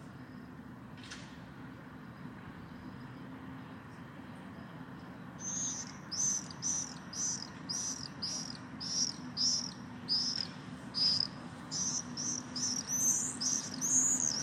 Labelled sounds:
Common Swift (Apus apus)